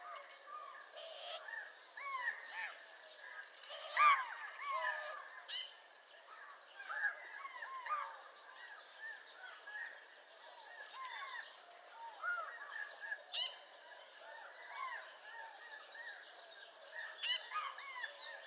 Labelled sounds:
Sinaloa Crow (Corvus sinaloae)
- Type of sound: call